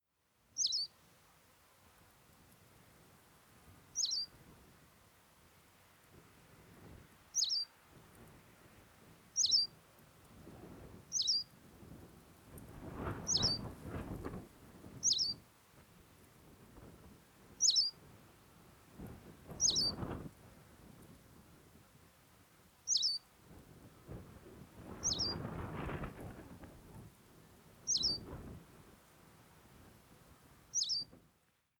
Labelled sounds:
Berthelot's Pipit (Anthus berthelotii)
- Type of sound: song
- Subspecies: berthelotii
- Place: Teno (near Santiago del Teide), Santa Cruz de Tenerife, Canarias, Spain
- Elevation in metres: 1200
- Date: 2016-04-11 16:00
- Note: ZOOM H2n ; High Pass Filter 2000Hz 6db